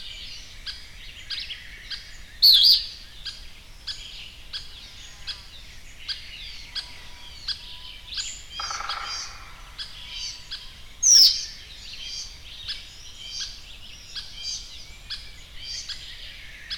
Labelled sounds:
Greenish Elaenia (Myiopagis viridicata)